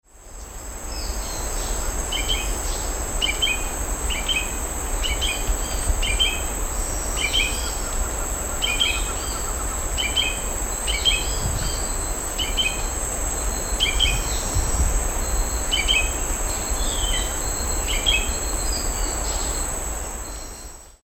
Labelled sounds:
Stripe-throated Wren (Cantorchilus leucopogon)
- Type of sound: call
- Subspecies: leucopogon
- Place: Esmeraldas: Charco Vicente, Río San Miguel, Cotacachi-Cayapas Ecological Reserve, Ecuador
- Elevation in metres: 300